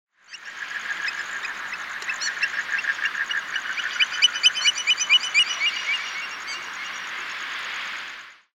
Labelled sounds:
Indian Stone-curlew (Burhinus indicus)
- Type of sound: call
- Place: Mohan area, Corbett NP buffer zone, Uttarakhand, India
- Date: 2019-04-09 18:30